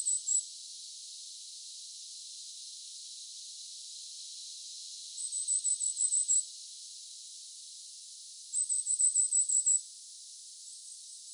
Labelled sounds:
Goldcrest (Regulus regulus)
- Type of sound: call